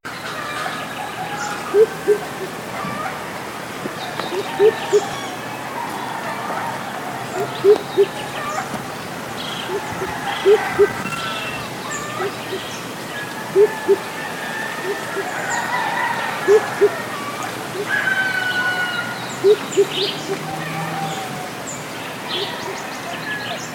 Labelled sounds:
Lesson's Motmot (Momotus lessonii)
- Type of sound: song
- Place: Santa Fé, Provincia de Veraguas, Panama
- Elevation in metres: 600
- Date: 2019-02-23 07:03